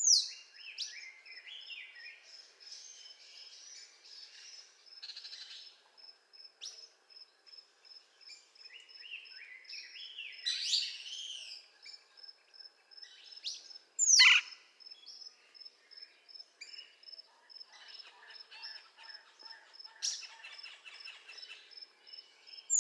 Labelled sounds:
Rose-throated Becard (Pachyramphus aglaiae)
- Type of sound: call